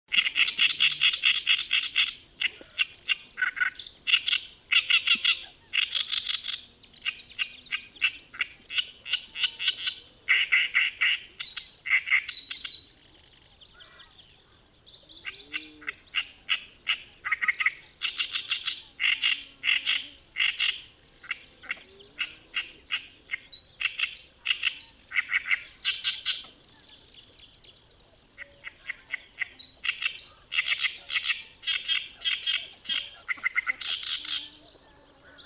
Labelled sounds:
Oriental Reed Warbler (Acrocephalus orientalis)
- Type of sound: song
- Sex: male
- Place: Ulz Gol, Deree Nuur, Mongolia
- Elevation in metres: 650
- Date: 2015-06-19 07:00